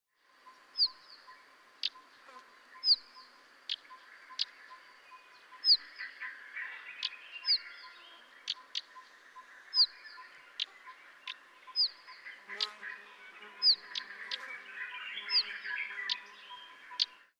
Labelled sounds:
African Stonechat (Saxicola torquatus)
- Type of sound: call
- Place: Nyachisala Forest, Kakoma, Mwinilunga, Northwestern Province, Zambia
- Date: 2019-09-18 12:30